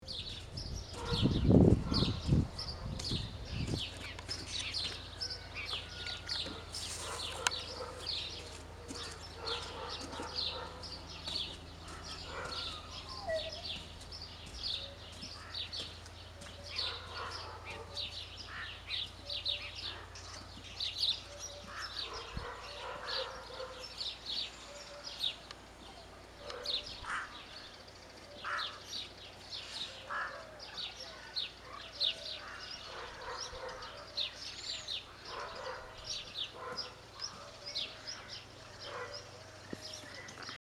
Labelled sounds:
House Sparrow (Passer domesticus)
- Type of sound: song
- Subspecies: domesticus
- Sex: male
- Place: Toky, Pidvolochys'kyi district, Ternopil's'ka oblast, Ukraine
- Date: 2020-05-16 06:17